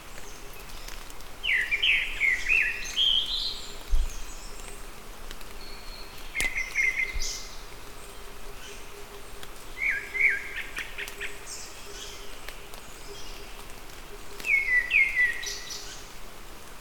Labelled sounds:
Grey-backed Thrush (Turdus hortulorum)
- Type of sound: song
- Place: Staraya Kamenka, Lazovskiy rayon, Primorskiy kray, Russian Federation
- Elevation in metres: 360
- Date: 2002-05-10 08:00